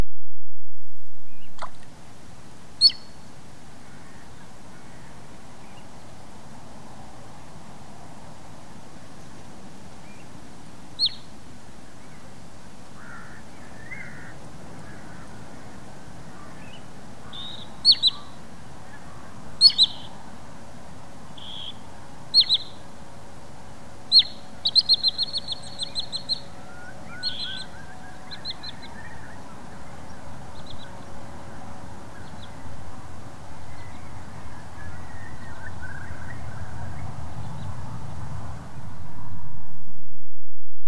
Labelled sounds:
Wood Sandpiper (Tringa glareola)
- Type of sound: call
- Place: Ireland (near Ballyvoge), Cork, County Cork, Ireland
- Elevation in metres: 50
- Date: 2021-08-16 07:00